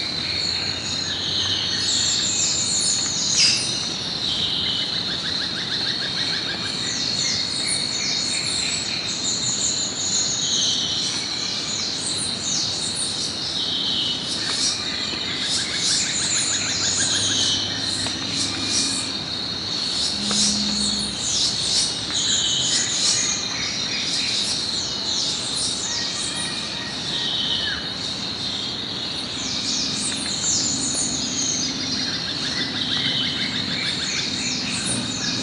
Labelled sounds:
Amazonian Umbrellabird (Cephalopterus ornatus)
- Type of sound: song